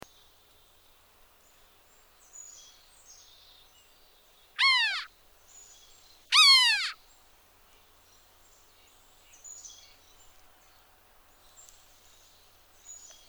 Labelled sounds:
Cooper's Hawk (Accipiter cooperii)
- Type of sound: call
- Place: Les Arends Forest Preserve, Kane County, Illinois, United States
- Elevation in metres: 200
- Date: 2020-12-15 09:30